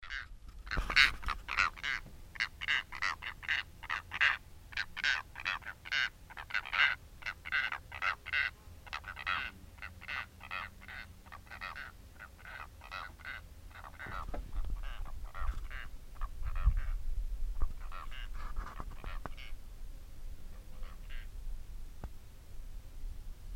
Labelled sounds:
Blue Korhaan (Eupodotis caerulescens)
- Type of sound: call
- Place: Kat Kop Farm 40km north of Cradock, South Africa
- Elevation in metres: 1024
- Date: 2014-03-15 09:00